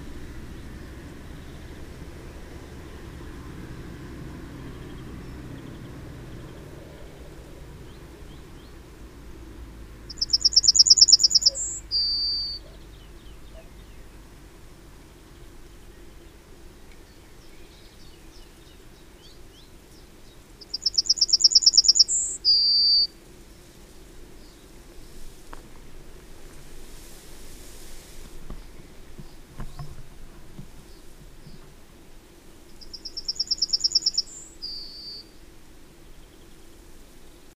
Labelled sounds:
Yellowhammer (Emberiza citrinella)
- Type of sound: song